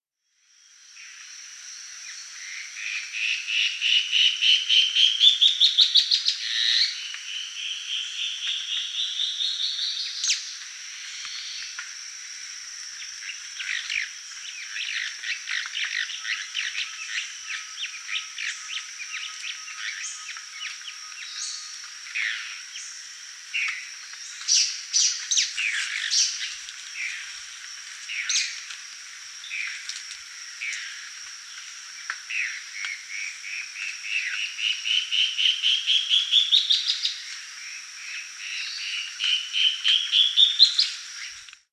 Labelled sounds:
Dusky-throated Antshrike (Thamnomanes ardesiacus)
- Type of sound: song
- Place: Pantiacolla Lodge, Madre de Dios, Peru
- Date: 2009-07-28 07:30
- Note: ID certainty 100%. (Archiv. tape 545 side A track 121 seq. A)